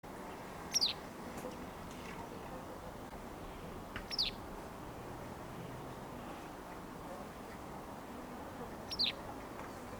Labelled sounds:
White Wagtail (Motacilla alba)
- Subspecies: alba